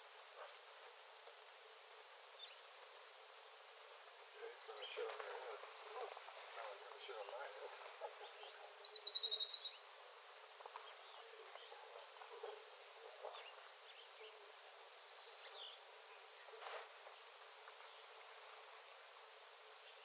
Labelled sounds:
Colima Warbler (Leiothlypis crissalis)
- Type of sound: song